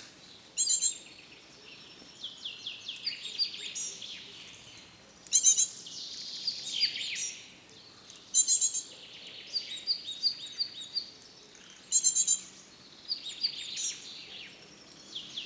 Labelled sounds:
Great Tit (Parus major)
- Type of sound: call